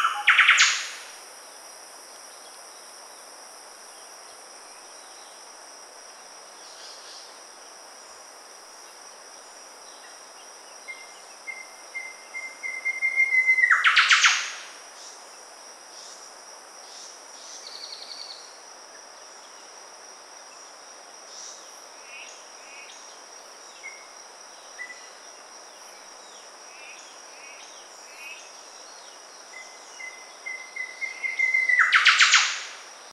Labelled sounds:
Oriole Whistler (Pachycephala orioloides)
- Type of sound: song